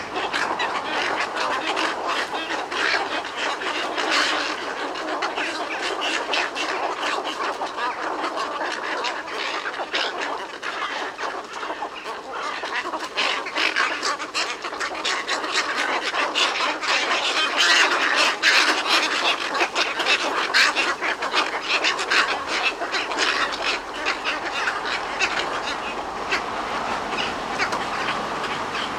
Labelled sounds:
Western Cattle Egret (Bubulcus ibis)